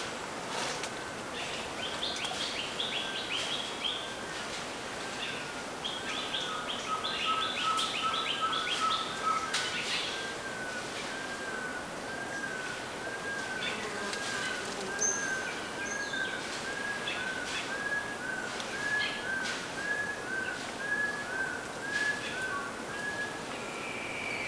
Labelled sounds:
Barred Long-tailed Cuckoo (Cercococcyx montanus)
- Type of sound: song
- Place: Vikongwa camp and general area, Ndundulu, Udzungwa Mts, Tanzania
- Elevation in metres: 1510
- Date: 2018-11-04 11:58